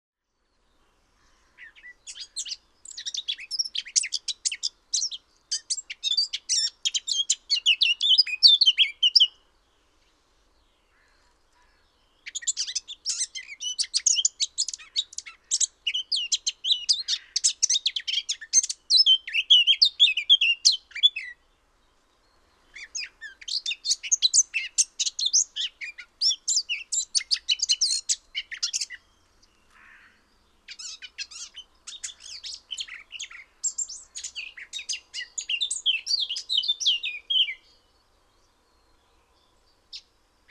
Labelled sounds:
Eurasian Blackcap (Sylvia atricapilla)
- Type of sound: song
- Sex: male
- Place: Outgaarden, Vlaams-Brabant, Vlaanderen, Belgium
- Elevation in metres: 60
- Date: 2021-04-09 07:40